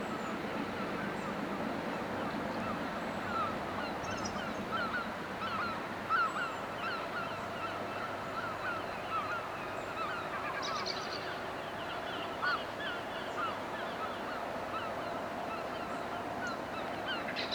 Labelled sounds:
European Herring Gull (Larus argentatus)
- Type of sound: nocturnal flight call